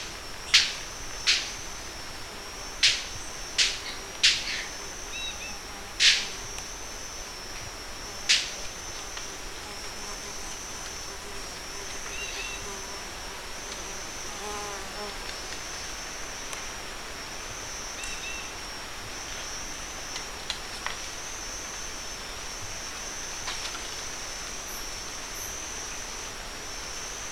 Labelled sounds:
White-bearded Manakin (Manacus manacus)
- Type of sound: wing snapping
- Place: Ministerio road, Napo, Ecuador
- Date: 2006-02-15 14:00
- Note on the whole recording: ID certainty 100%. (Archiv. tape 192 side A track 23 seq. A)